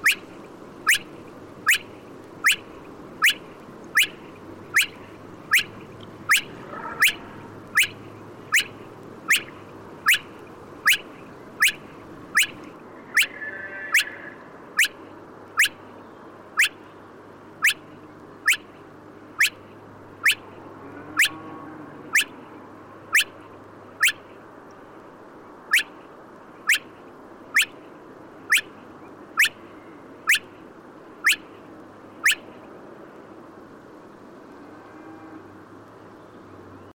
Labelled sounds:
Spotted Crake (Porzana porzana)
- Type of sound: song